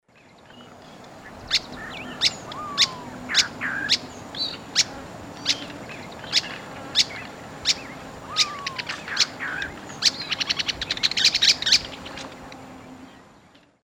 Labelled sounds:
Necklaced Spinetail (Synallaxis stictothorax)
- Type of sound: call
- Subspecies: stictothorax
- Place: Guayas: Salinas, Ecuador
- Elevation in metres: 10